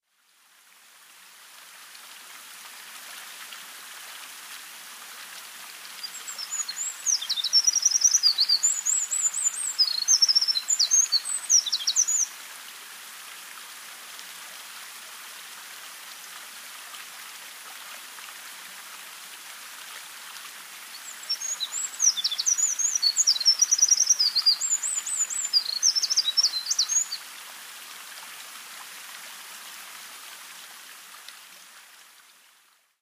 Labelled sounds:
Eurasian Wren (Troglodytes troglodytes)
- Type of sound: song
- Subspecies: fumigatus
- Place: Yachi-no-mori, Karuizawa, Nagano Prefecture, Japan
- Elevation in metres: 1000
- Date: 2018-03-18 16:30